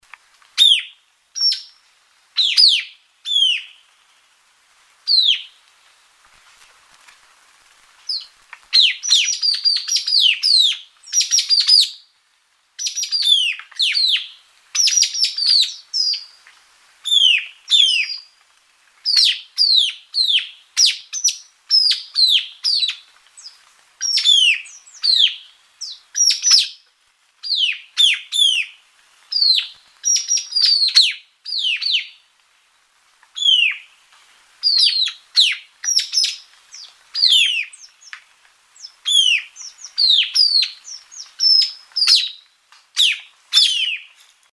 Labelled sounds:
White-capped Tanager (Sericossypha albocristata)
- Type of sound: call
- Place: ECOAN Lodge, Abra Patricia, Peru
- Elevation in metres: 2300
- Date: 2010-12-30